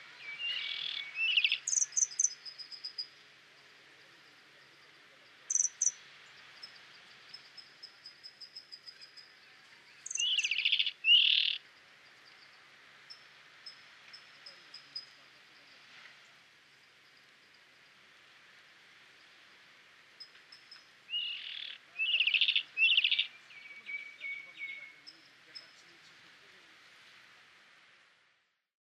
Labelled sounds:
Littoral Rock Thrush (Monticola imerina)
- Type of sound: song